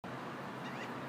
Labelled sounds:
Gull-billed Tern (Gelochelidon nilotica)
- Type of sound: call, flight call
- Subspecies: nilotica
- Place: Foce del fiume Entella, Chiavari-Lavagna (GE), Italy
- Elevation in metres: 0
- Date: 2016-05-20 19:00
- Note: Soaring over the Entella-mouth at sunset